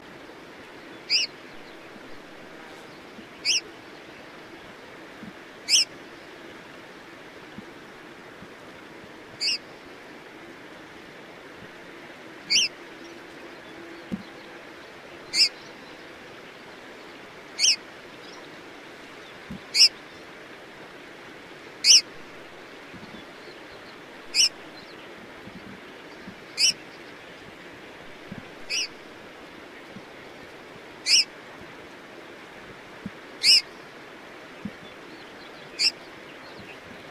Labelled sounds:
Red-mantled Rosefinch (Carpodacus rhodochlamys)
- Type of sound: call, song
- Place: Almaty, Karasay District, Almaty Region, Kazakhstan
- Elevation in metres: 2700
- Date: 2005-06-07 08:30